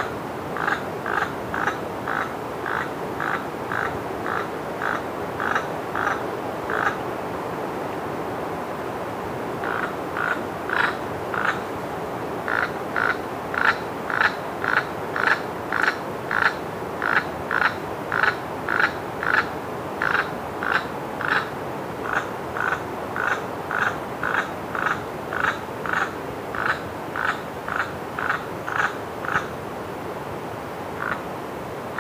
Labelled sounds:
Yellow-browed Toucanet (Aulacorhynchus huallagae)
- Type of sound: song